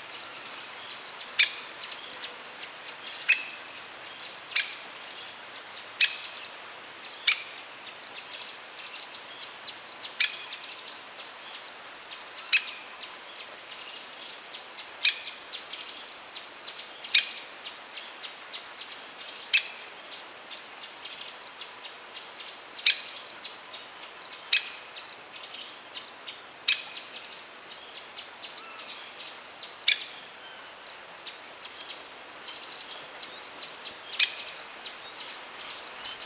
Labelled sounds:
Stripe-breasted Woodpecker (Dendrocopos atratus)
- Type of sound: call